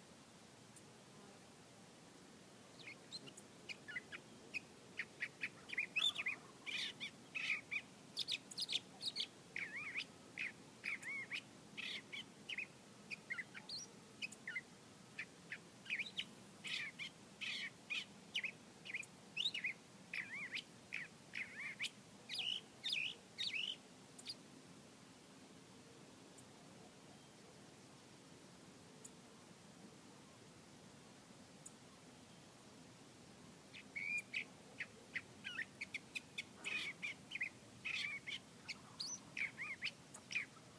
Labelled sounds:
California Thrasher (Toxostoma redivivum)
- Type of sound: song